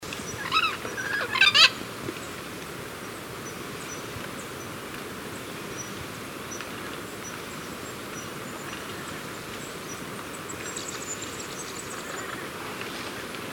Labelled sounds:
Scaly-naped Amazon (Amazona mercenarius)
- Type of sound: call, flight call
- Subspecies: canipalliata
- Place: Napo: pass of Cord. de los Guacamayos, Ecuador
- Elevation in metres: 2300
- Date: 1990-11-29